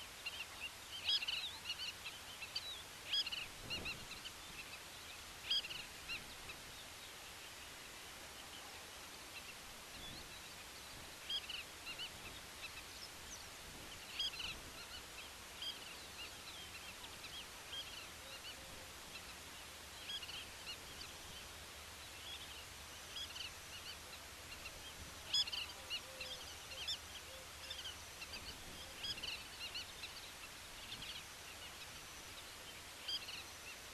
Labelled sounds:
Collared Pratincole (Glareola pratincola)